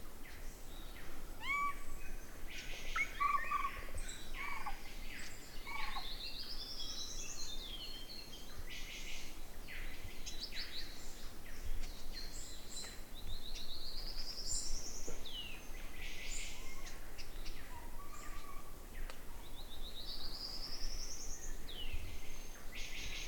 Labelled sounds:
Huon Melidectes (Melidectes foersteri)
- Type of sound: song
- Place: Teptep, Madang Province, Papua New Guinea
- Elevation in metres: 2500
- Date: 2016-05-09 07:00
- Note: Huon Melidectes is common and vocal above 2500 m. The conifer [Dacrydium/Podocarpus] forests above this elevation to the treeline [3000 m] were largely intact